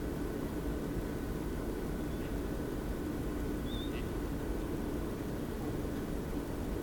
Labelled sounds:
Gadwall (Mareca strepera)
- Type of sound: nocturnal flight call
- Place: Uppsala, Uppsala, Uppsala län, Sweden
- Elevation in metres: 30
- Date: 2022-05-27 23:40
- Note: Nocmig in suburban Uppsala with Telinga parabolic and Zoom F2. Unedited. Originally a mystery recording: Seems distinctive but I don't think I have ever heard it